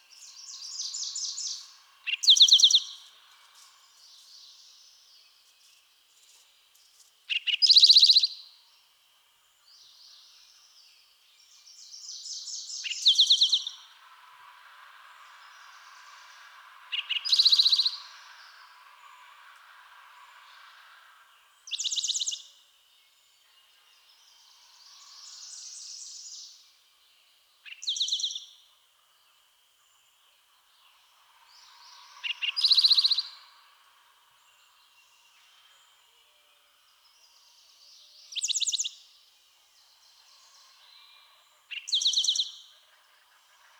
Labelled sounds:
Spotted Towhee (Pipilo maculatus)
- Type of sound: song